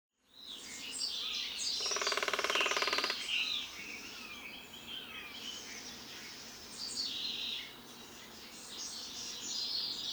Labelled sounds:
Nuttall's Woodpecker (Dryobates nuttallii)
- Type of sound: drumming
- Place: Hollenbeck Canyon Trail, Jamul, San Diego County, California, United States
- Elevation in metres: 240
- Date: 2011-06-09 08:32